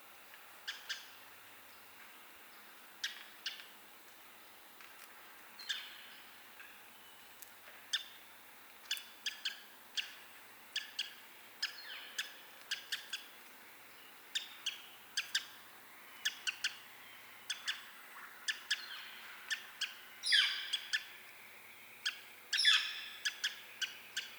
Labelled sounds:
Winter Wren (Troglodytes hiemalis)
- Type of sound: call